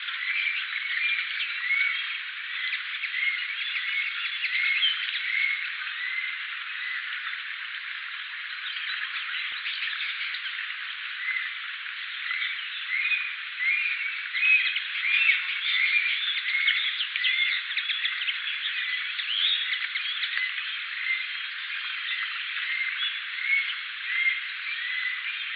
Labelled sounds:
Black Stork (Ciconia nigra)
- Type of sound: call, flight call
- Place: Monfragüe National Park (near Serradilla), Cáceres, Extremadura, Spain
- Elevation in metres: 240
- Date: 2015-04-25 15:00
- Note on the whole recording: Near the nest